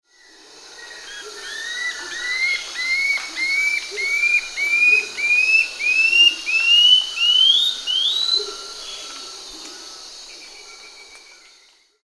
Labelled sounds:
Common Scale-backed Antbird (Willisornis poecilinotus)
- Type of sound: canto
- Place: Linha C-30, Brazil
- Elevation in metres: 100
- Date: 2018-08-04 07:15